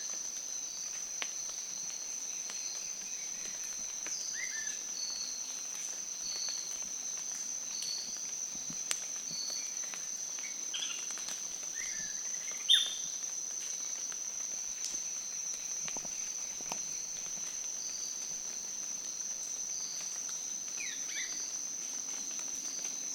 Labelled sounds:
Bright-rumped Attila (Attila spadiceus)
- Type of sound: call